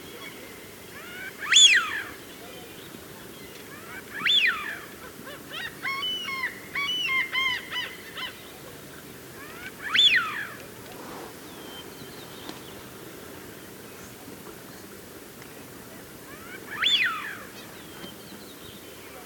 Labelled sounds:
Eurasian Wigeon (Mareca penelope)
- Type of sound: song
- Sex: male, uncertain
- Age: adult
- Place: Laugen (Lake), Harstad, Troms og Finnmark, Norway
- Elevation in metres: 20
- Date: 2020-05-24 20:30
- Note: Mixpre3 II Telinga MK2 Stereo-mic